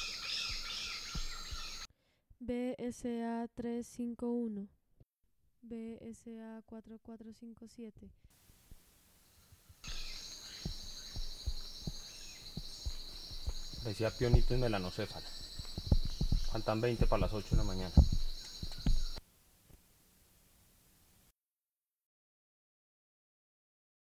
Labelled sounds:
Black-headed Parrot (Pionites melanocephalus)
- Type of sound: song